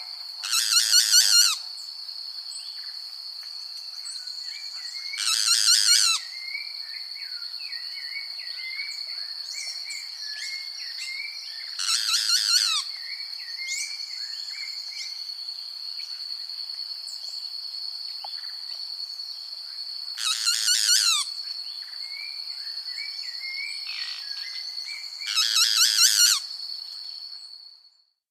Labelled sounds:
Boat-billed Flycatcher (Megarynchus pitangua)
- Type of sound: call
- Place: Reserva Ecológica de Guapi Açu (REGUA), RJ, Brazil
- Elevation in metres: 30
- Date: 2015-11-22 08:30